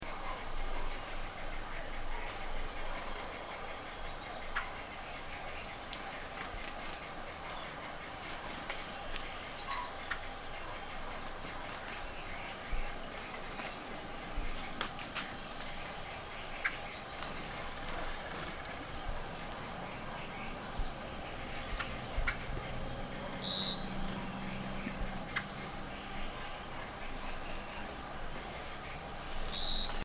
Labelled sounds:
Pectoral Sparrow (Arremon taciturnus)
- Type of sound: call
- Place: Guaramiranga, Guaramiranga, Ceará, Brazil
- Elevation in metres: 850
- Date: 2016-05-31 17:30
- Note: "Conversation" between two individuals